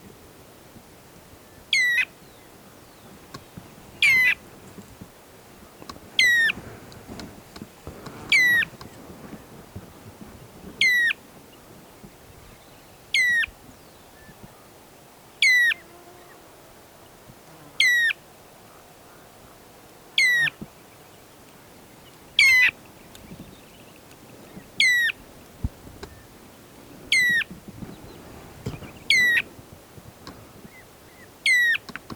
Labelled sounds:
Tawny Antpitta (Grallaria quitensis)
- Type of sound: call